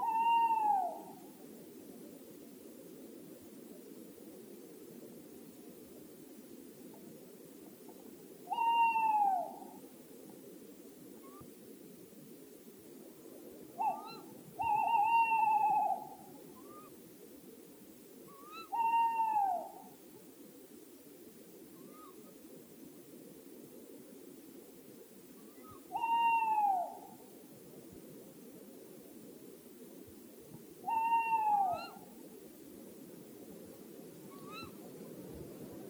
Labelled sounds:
Tawny Owl (Strix aluco)
- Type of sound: song